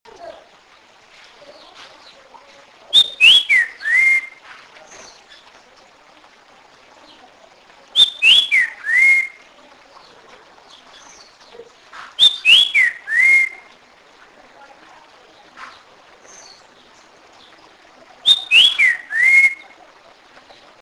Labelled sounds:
Cinnamon-bellied Saltator (Saltator grandis)
- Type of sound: song
- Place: Escuela Español Mariposa, La Concha, Masaya, Nicaragua
- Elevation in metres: 490
- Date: 2011-07-29 07:00